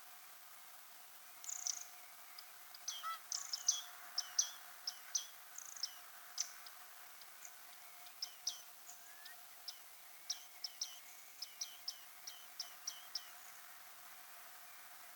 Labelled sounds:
Bearded Reedling (Panurus biarmicus)
- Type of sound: call
- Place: Tacumshin Lake (East End), County Wexford, Ireland
- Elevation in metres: 0
- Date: 2024-01-13 17:00